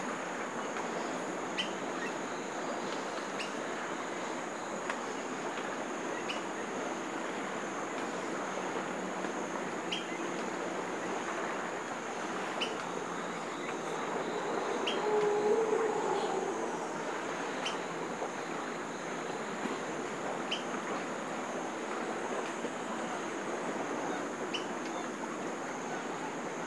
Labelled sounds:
Ochre-bellied Flycatcher (Mionectes oleagineus)
- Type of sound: call
- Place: Yard, Boca del Drago, Isla Colon, Bocas del Toro, Panama
- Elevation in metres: 10
- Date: 2019-11-04 09:30
- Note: Bird feeding in avocado tree off the deck. Would start call when it retreated into thick foliage